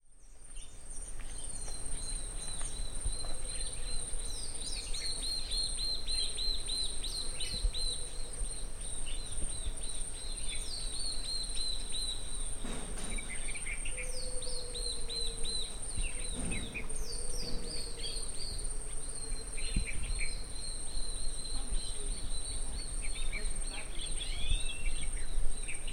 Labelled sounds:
Arabian Babbler (Argya squamiceps)
- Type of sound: call
- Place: Wadi Shanakah, Saudi Arabia
- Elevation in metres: 900
- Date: 2022-08-21 15:30
- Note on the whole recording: Calls from birds moving through wooded hillside; two cuts taken within 1-2 mins, included